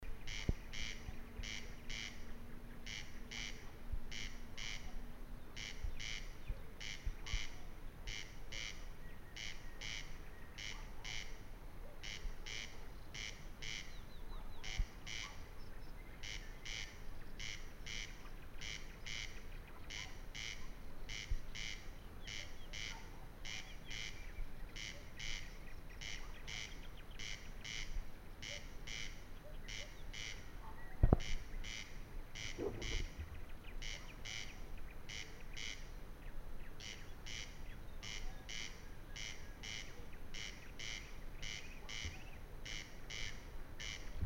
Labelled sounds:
Corn Crake (Crex crex)
- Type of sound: song
- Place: Gmina Łukta (near Pelnik), ostródzki, warmińsko-mazurskie, Poland
- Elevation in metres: 80
- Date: 2019-05-24 23:30